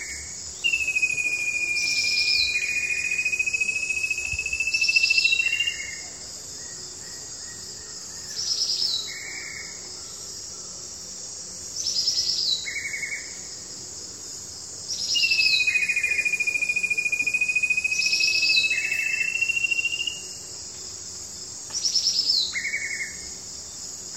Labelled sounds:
Rufous-capped Antthrush (Formicarius colma)
- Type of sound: song